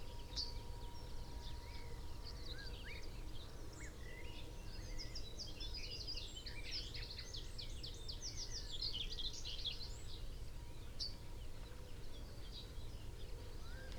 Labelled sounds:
Common Chiffchaff (Phylloscopus collybita)